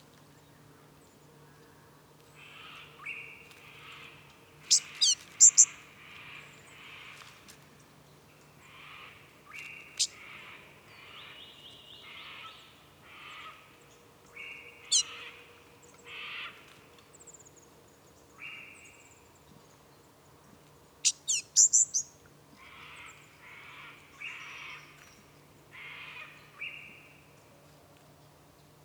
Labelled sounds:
Tasmanian Thornbill (Acanthiza ewingii)
- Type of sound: call